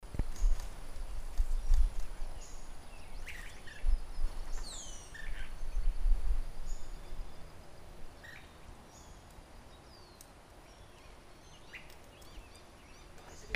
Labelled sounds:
Rose-throated Becard (Pachyramphus aglaiae)
- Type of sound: call
- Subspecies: albiventris
- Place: De Anza Trail--Tumacacori NHP, United States
- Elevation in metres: 1000
- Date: 2017-08-05 12:00